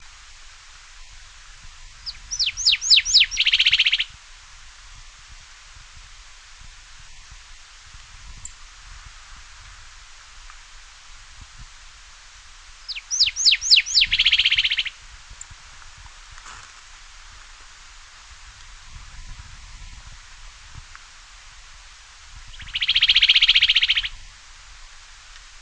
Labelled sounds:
Canyon Towhee (Melozone fusca)
- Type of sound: song
- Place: Madera Canyon area, AZ, United States
- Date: 2007-02-16 16:35
- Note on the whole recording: ID certainty 100%. (Archiv. tape 500 side A track 234 seq. A)